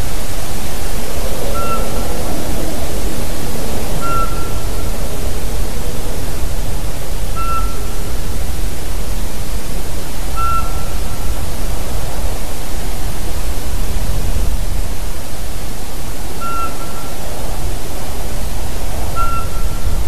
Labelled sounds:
Eurasian Pygmy Owl (Glaucidium passerinum)